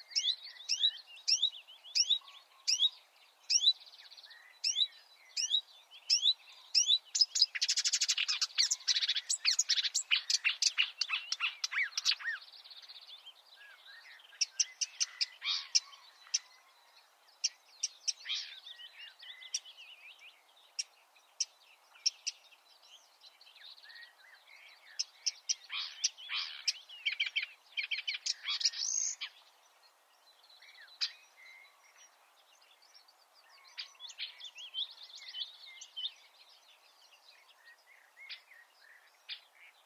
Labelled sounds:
Marsh Warbler (Acrocephalus palustris)
- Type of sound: song